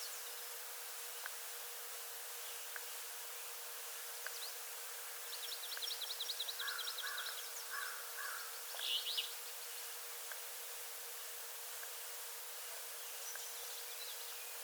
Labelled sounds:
Alder Flycatcher (Empidonax alnorum)
- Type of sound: song